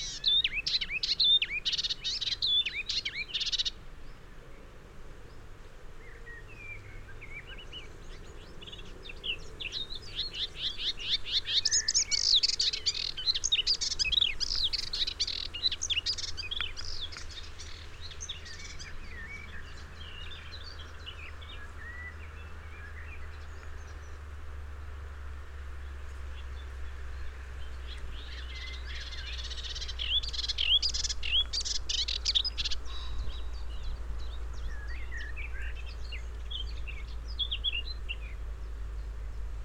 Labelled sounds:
Melodious Warbler (Hippolais polyglotta)
- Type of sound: song